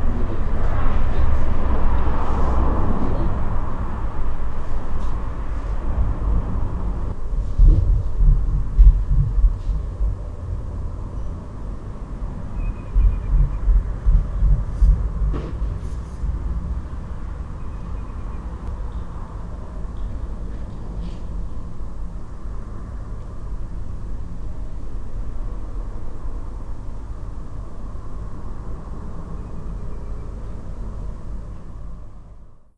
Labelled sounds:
Eurasian Whimbrel (Numenius phaeopus)